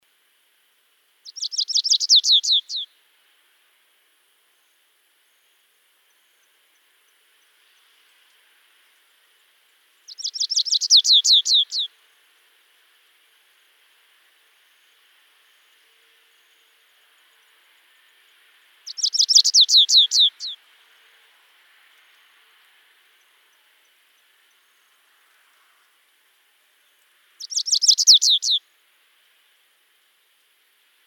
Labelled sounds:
Stripe-tailed Yellow Finch (Sicalis citrina)
- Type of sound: song
- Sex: male
- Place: Morro do Pai Inácio, Chapada Diamantina, Bahia, Brazil
- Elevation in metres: 1100
- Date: 2004-03-27 16:07
- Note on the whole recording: Campo rupestre - male - after playback of pre-recorded song